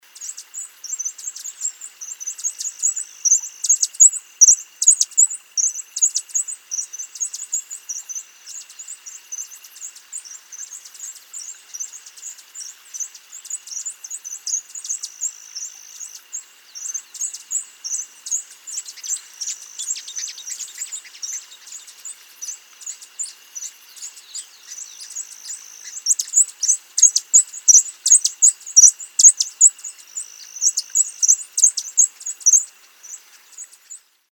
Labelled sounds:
Planalto Hermit (Phaethornis pretrei)
- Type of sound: song
- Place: Morro do Pai Inácio, Chapada Diamantina, Bahia, Brazil
- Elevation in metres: 1150
- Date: 2004-03-27 17:37
- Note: Campo rupestre. Several birds singing at dusk